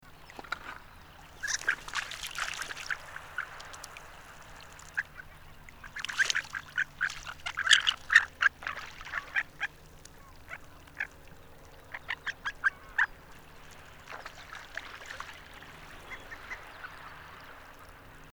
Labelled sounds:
Harlequin Duck (Histrionicus histrionicus)
- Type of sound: call
- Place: Cattle Point, San Juan Island, San Juan Co., Washington, United States
- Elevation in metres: 0
- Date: 2011-04-22 12:10
- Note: calls from a group of five birds; most of the calls in this cut are from the female birds, but some of the higher pitched calls from the male birds